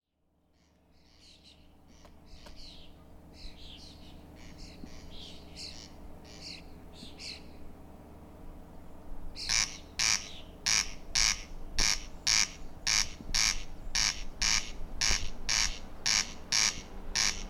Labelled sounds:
Corn Crake (Crex crex)
- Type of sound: call
- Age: adult
- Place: Tory Island, Ireland
- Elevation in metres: 10
- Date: 2021-07-13 17:30
- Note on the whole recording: Bird calling at very close range from near road in middle of West Town; at start and during other points in the recording, a second bird can be heard calling more distantly. The echo of the closest bird can be heard at time; it was calling close to a house wall. Also Common Starling and Eurasian Oystercatcher can be heard in the background